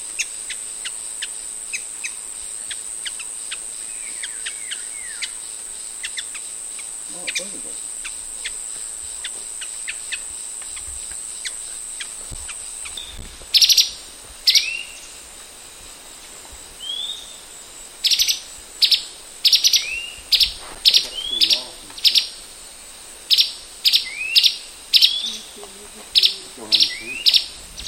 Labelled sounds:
Streaked Spiderhunter (Arachnothera magna)